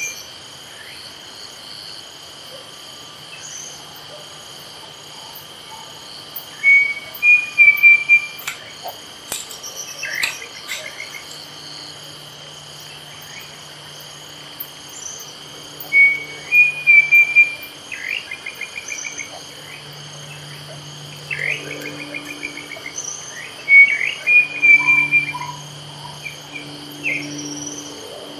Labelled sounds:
Pavonine Cuckoo (Dromococcyx pavoninus)
- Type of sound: song